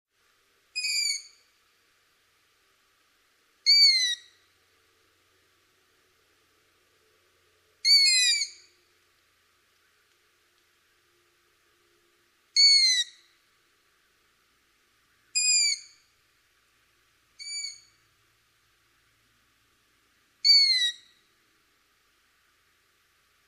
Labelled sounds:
Long-eared Owl (Asio otus)
- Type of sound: calls from juvenile
- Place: Sånna, Örlen, Västergötland, Sweden
- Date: 2008-07-09